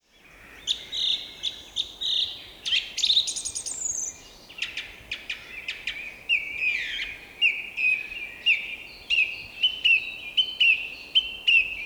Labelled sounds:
Song Thrush (Turdus philomelos)
- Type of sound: song
- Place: Mercantour National Park (near Saorge), Alpes-Maritimes, Provence-Alpes-Côte d'Azur, France
- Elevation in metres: 1400
- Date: 2015-04-13 20:30
- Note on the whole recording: After sunset